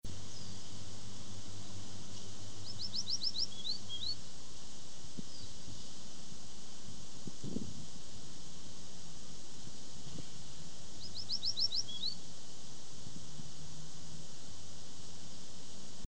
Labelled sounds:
Morelet's Seedeater (Sporophila morelleti)
- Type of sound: song
- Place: San Salvador, San Salvador, San Salvador, El Salvador
- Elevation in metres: 700
- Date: 2013-08-15 11:00